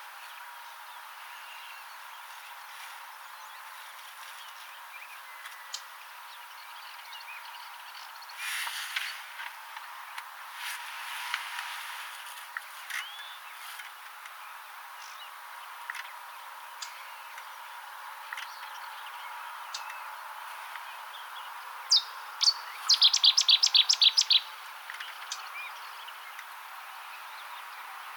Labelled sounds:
Cetti's Warbler (Cettia cetti)
- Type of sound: song